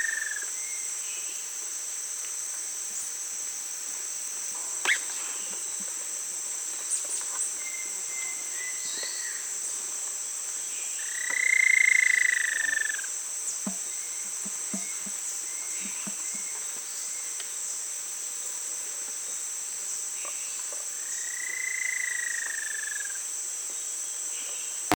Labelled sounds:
Predicted Antwren (Herpsilochmus praedictus)
- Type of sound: song